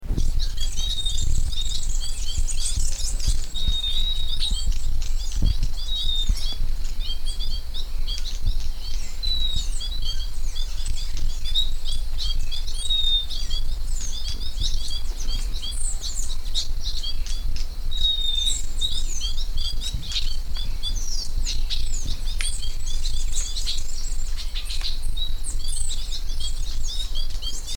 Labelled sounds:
Yellow-collared Chlorophonia (Chlorophonia flavirostris)
- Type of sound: call, song
- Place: Mindo, Pichincha, Ecuador
- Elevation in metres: 1400
- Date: 2005-01-15 10:00
- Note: 10-15 birds in the flock